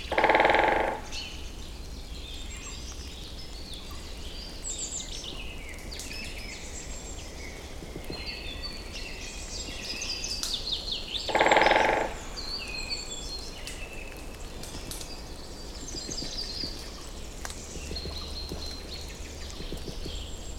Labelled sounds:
Great Spotted Woodpecker (Dendrocopos major)